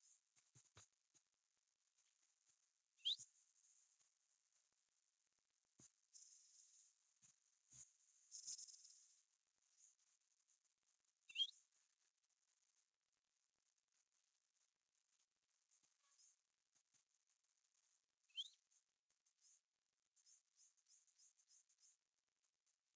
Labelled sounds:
Common Rosefinch (Carpodacus erythrinus)
- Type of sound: call